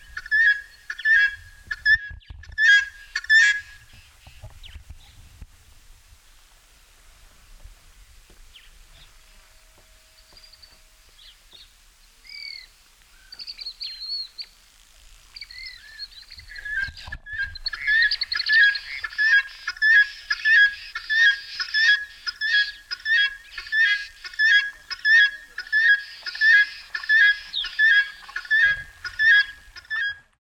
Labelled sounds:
Helmeted Guineafowl (Numida meleagris)
- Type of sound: call